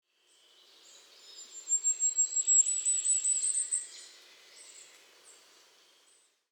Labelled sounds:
Common Firecrest (Regulus ignicapilla)
- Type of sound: song
- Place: Borgholm Municipality, Kalmar County, Sweden
- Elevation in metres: 0
- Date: 2022-05-23 20:00